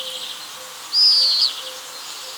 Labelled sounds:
Pallid Swift (Apus pallidus)
- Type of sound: flight call
- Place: Port-Vendres, Pyrénées-Orientales, Occitanie, France
- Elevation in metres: 50
- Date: 2018-05-20 06:30